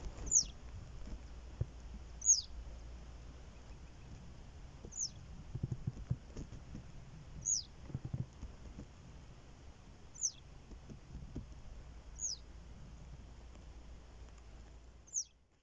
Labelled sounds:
Citrine Wagtail (Motacilla citreola)
- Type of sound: call
- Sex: male
- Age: adult
- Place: Ariano nel Polesine (near Ariano), Provincia di Rovigo, Veneto, Italy
- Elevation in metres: 10
- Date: 2021-05-08 11:00